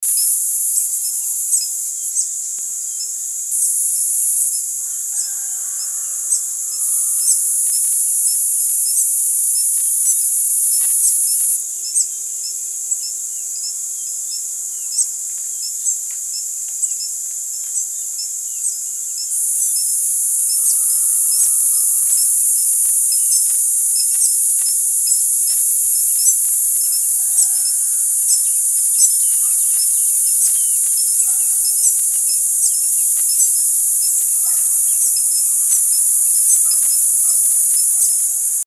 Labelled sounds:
African Dusky Flycatcher (Muscicapa adusta)
- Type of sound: call
- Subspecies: murina
- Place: Taita Hills, Ngangao Forest, Kenya
- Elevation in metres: 1800
- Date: 2018-12-01 11:35